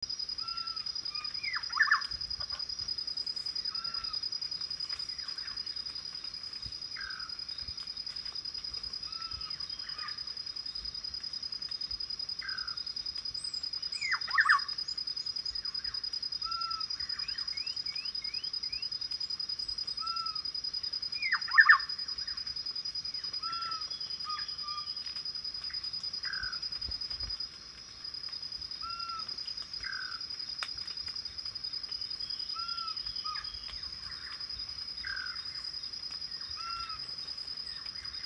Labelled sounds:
Large-headed Flatbill (Ramphotrigon megacephalum)
- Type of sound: call, song
- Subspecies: bolivianum
- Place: Açailândia, Açailândia, Maranhão, Brazil
- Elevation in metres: 240
- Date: 2019-01-25 04:30
- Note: FCF 2586